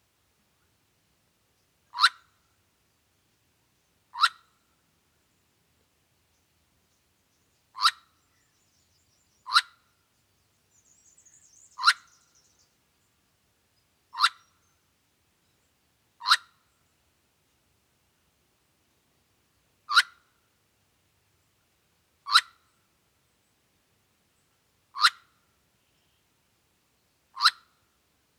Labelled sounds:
Little Wattlebird (Anthochaera chrysoptera)
- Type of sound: call